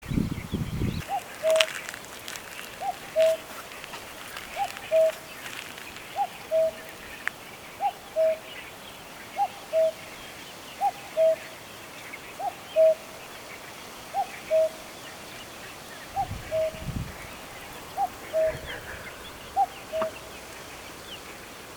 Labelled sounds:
Common Cuckoo (Cuculus canorus)
- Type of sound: song
- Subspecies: subtelephonus
- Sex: male
- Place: Karaulbazar District, Bukhara Province, Uzbekistan
- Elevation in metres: 220
- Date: 2014-05-09 07:30